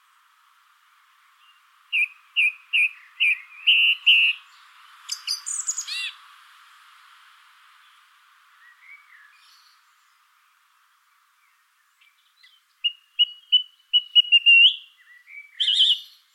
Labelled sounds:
Song Thrush (Turdus philomelos)
- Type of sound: song